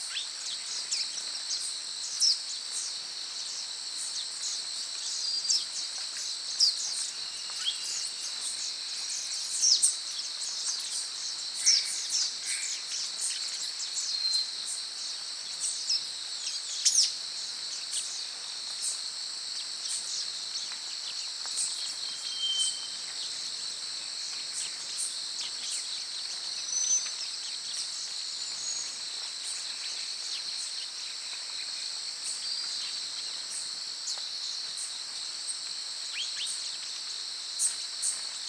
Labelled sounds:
McGregor's Cuckooshrike (Malindangia mcgregori)